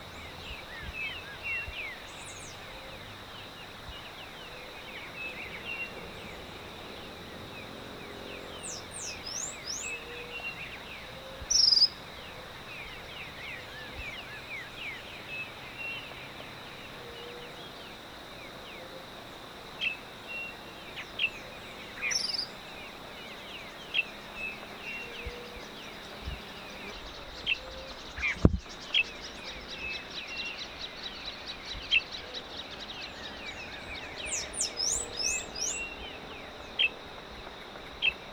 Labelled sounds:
Black-capped Sparrow (Arremon abeillei)
- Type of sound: song